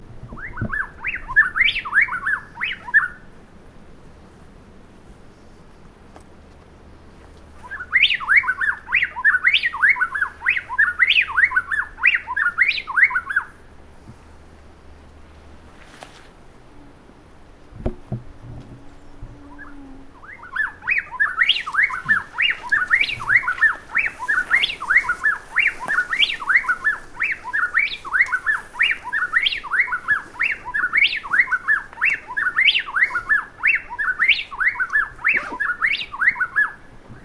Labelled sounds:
Plain-tailed Wren (Pheugopedius euophrys)
- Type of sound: song
- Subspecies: longipes
- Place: Loja: Bosque Protegido Huashapamba, Ecuador
- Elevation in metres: 2900
- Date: 2020-01-27 10:28
- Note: Two birds in understorey